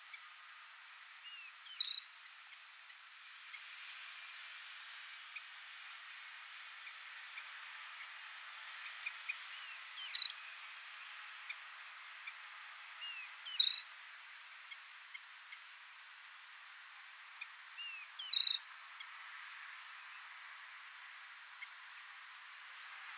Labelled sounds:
Taiwan Fulvetta (Fulvetta formosana)
- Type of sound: song
- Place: Yushan, Nantou County, Taiwan Province, Taiwan
- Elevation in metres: 2600
- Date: 2017-03-05 16:30